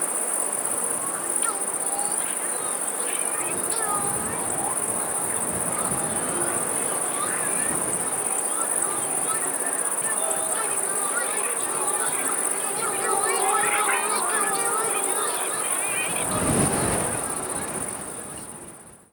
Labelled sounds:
Scopoli's Shearwater (Calonectris diomedea)